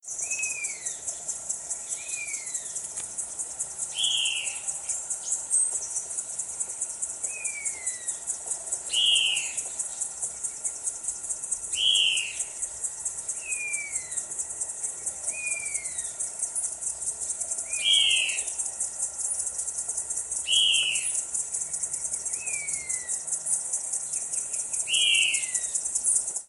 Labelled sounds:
Buff-bellied Puffbird (Notharchus swainsoni)
- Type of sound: call
- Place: Selva Iriapu, Puerto Iguazu, Misiones, Argentina
- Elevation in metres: 220
- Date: 2019-02-12 12:45